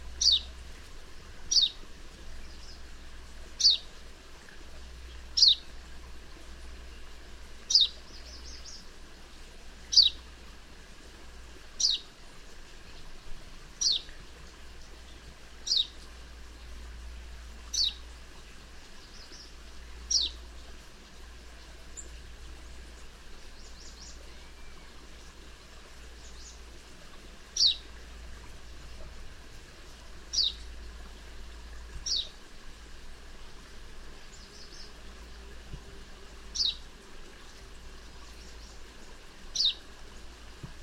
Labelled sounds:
Painted Whitestart (Myioborus pictus)
- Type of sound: call
- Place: San Pablo Etla, San Pablo Etla, Oaxaca, Mexico
- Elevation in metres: 1800
- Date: 2016-12-23 09:30
- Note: WILDTRONICS MONO AMLIFIED DR05